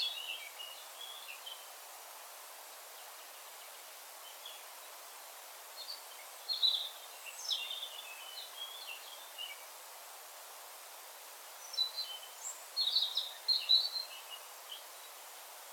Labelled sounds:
European Robin (Erithacus rubecula)
- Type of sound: song